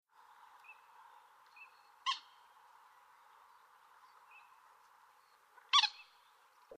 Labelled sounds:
Common Moorhen (Gallinula chloropus)
- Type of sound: call
- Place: Krogstorpsdammen, Mölltorp, Västergötland, Sweden
- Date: 2008-04-20